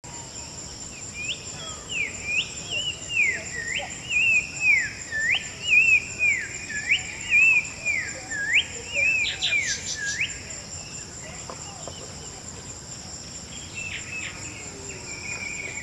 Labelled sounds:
Black-crowned Tchagra (Tchagra senegalus)
- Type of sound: song
- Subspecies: armenus
- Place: Samia Hills central, Busia County, Kenya
- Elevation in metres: 1400
- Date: 2020-03-03 18:20